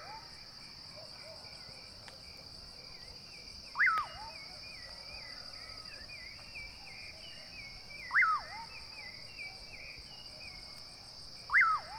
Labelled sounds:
Pauraque (Nyctidromus albicollis)
- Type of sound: call